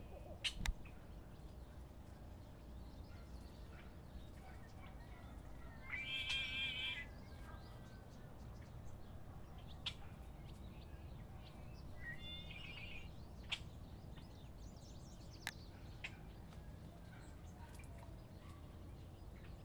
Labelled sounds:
Red-winged Blackbird (Agelaius phoeniceus)
- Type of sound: song
- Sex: male
- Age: adult
- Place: Anáhuac, Zacapu, Michoacán, Mexico
- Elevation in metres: 2000
- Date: 2024-03-16 08:56